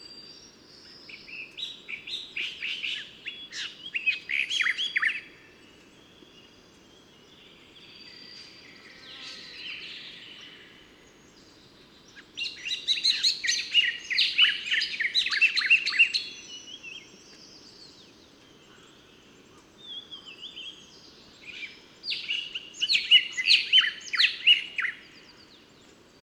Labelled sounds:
Bronzed Drongo (Dicrurus aeneus)
- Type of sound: song
- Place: Nanheng, Taiwan
- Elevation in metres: 1500
- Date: 2021-02-25 09:00